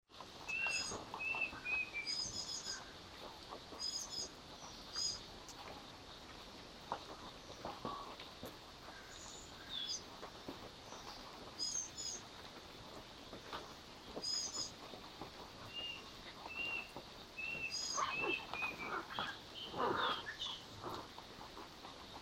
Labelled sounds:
Plaintive Cuckoo (Cacomantis merulinus)
- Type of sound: call, song
- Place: 20th Mile, Pedong, West Bengal, India
- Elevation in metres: 1700
- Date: 2017-06-28 09:30